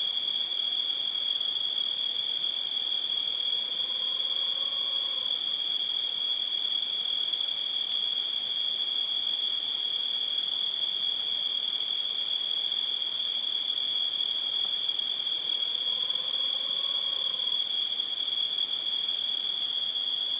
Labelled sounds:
West Peruvian Screech Owl (Megascops roboratus)
- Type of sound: song